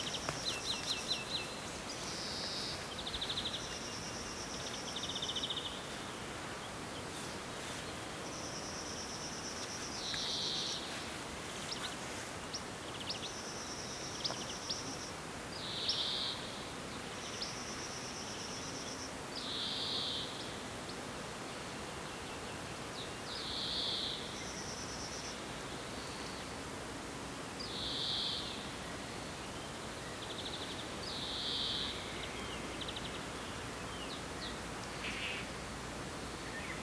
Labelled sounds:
European Greenfinch (Chloris chloris)
- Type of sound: call, song
- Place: Conceição de Tavira, Tavira, Faro, Portugal
- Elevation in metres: 40
- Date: 2019-04-22 09:29